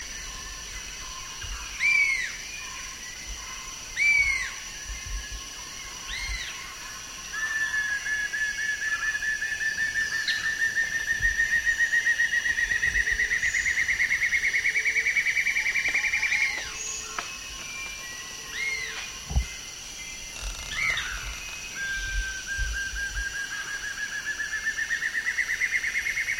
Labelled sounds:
Black-and-yellow Broadbill (Eurylaimus ochromalus)
- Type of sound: song
- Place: Taman Negara National Park, Malaysia
- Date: 1998-05-25
- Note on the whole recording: Previously published on AVoCet as AV5115. Certainty: 100%. ID determined by: not specifically indicated; recordist normally sees birds recorded and indicates if any question. GPS: xeno-canto